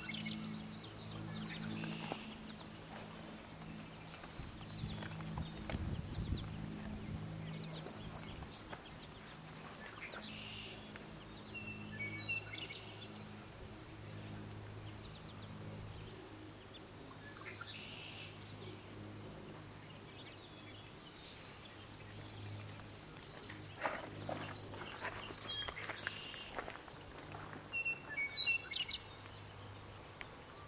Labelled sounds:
Western Meadowlark (Sturnella neglecta)
- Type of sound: song